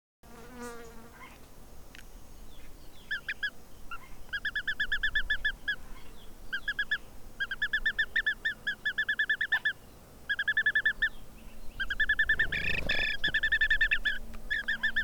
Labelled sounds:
Spot-flanked Barbet (Tricholaema lacrymosa)
- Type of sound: begging call
- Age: nestling
- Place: Kigwambimbi, Iringa District, Tanzania
- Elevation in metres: 1600
- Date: 2023-11-21 09:46
- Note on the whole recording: This cut was of at least 2 nestlings being provisioned by 2 adults. The recording was made with a remote mic setup. The mic was only about 75cm from the nest hole on the underside of a large lateral branch 6 metres high in a 15m tall Senegalia (Acacia) polyacantha. Full recording to be uploaded to MLNS archive